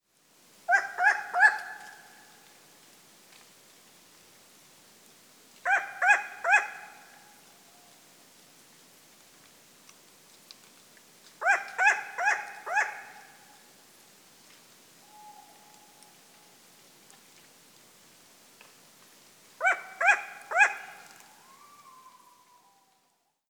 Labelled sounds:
Long-eared Owl (Asio otus)
- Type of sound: alarm call
- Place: Puilaurens, Aude, Occitanie, France
- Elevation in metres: 950
- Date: 2020-11-01 05:40